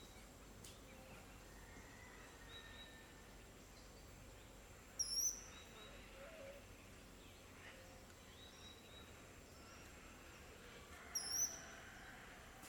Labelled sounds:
Ochre-lored Flatbill (Tolmomyias flaviventris)
- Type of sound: song